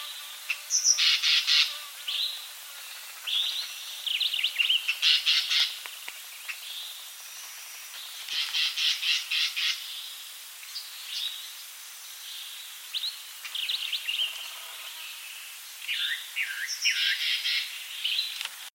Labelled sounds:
Southern Black Tit (Melaniparus niger)
- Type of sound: call
- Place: Port Alfred, Western District, Eastern Cape, South Africa
- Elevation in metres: 150
- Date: 2016-07-09 07:30
- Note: Bird seen calling from a small bush in winter